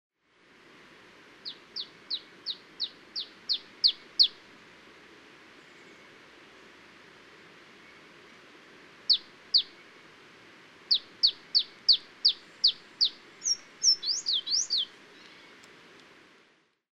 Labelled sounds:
Malachite Sunbird (Nectarinia famosa)
- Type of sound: call and song
- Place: Bain's Kloof, Wellington, Western Cape, South Africa
- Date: 2017-09-17 14:00